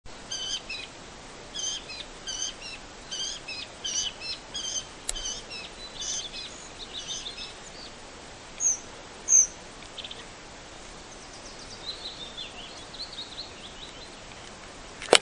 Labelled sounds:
Bluethroat (Luscinia svecica)
- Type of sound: song
- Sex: male
- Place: Kaduyskiy rayon, Vologodskaya oblast', Russian Federation
- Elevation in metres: 100
- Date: 2006-05-09 12:00